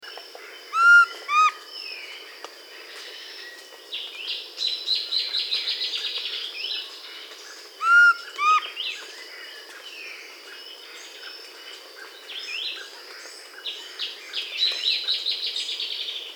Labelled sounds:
Large-headed Flatbill (Ramphotrigon megacephalum)
- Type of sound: song
- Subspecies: bolivianum
- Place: Cristalino Jungle Lodge, MT, Brazil
- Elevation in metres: 250
- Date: 2009-08-20 06:25